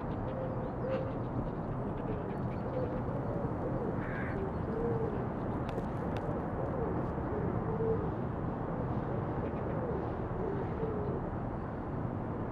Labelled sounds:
Common Wood Pigeon (Columba palumbus)
- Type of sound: song
- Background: Rook (Corvus frugilegus)
- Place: L'vivs'ka city council (near L'viv), Lviv Oblast, Ukraine
- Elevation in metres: 340
- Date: 2023-03-07 06:30